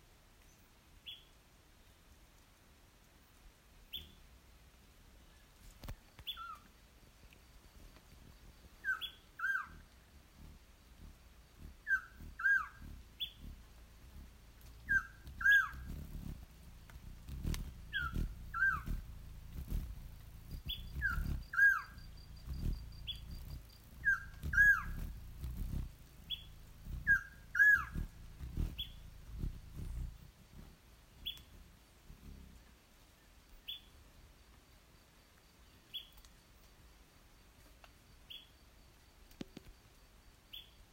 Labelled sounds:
Crested Quetzal (Pharomachrus antisianus)